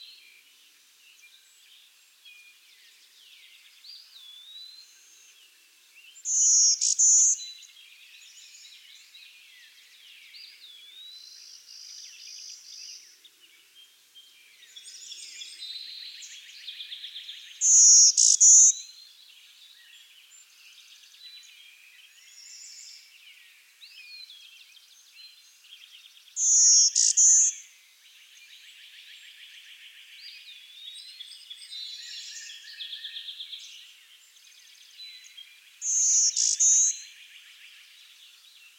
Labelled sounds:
Blue-winged Warbler (Vermivora cyanoptera)